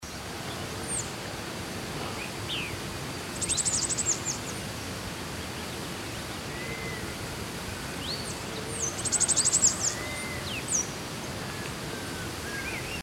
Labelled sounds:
Rusty Flowerpiercer (Diglossa sittoides)
- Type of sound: song
- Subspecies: decorata
- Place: Azuay: upper Yunguilla Valley, Ecuador
- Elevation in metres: 1650
- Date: 2004-03-05 09:15